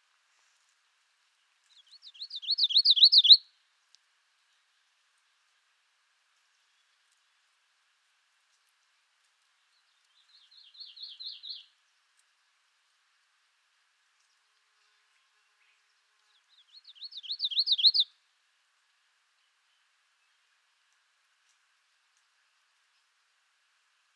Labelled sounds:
Painted Whitestart (Myioborus pictus)
- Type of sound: song